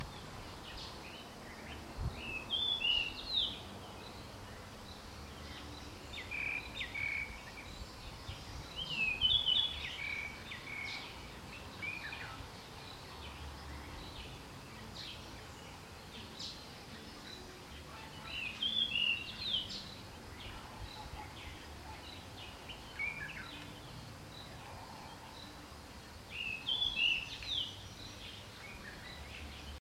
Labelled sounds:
Kurrichane Thrush (Turdus libonyana)
- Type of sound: song
- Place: Rustenburg, Bojanala, North West, South Africa
- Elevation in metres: 1100
- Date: 2014-12-27 07:30